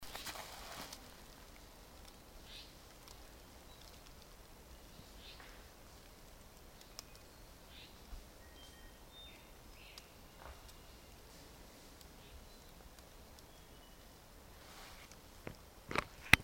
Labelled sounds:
Azure-hooded Jay (Cyanolyca cucullata)
- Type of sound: call
- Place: Parque nacional Celaque, Sendero El Gallo, Lempira, Honduras
- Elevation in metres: 2100
- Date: 2016-01-15 14:00